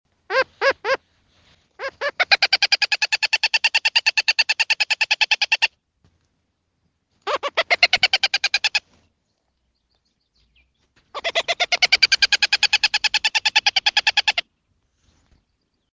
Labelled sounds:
Chilean Hawk (Accipiter chilensis)
- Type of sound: alarm call
- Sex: female
- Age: adult
- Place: Chanco, Cauquenes Province, Maule Region, Chile
- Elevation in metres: 100
- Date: 2021-10-22 16:30